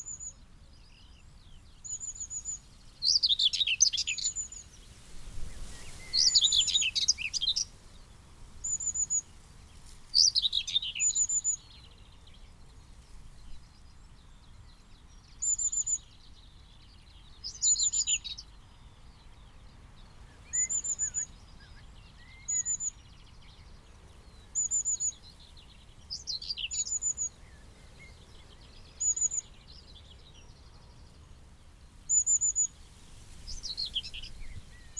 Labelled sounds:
Common Whitethroat (Curruca communis)
- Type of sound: song